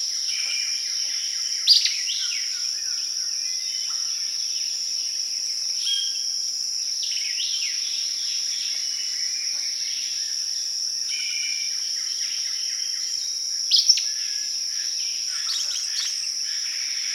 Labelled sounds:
Acadian Flycatcher (Empidonax virescens)